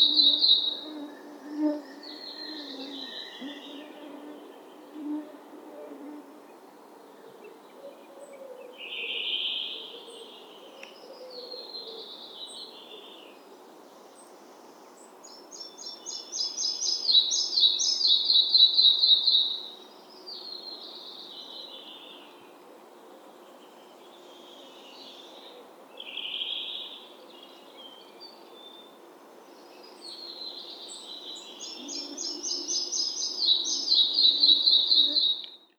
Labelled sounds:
Red-breasted Flycatcher (Ficedula parva)
- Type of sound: song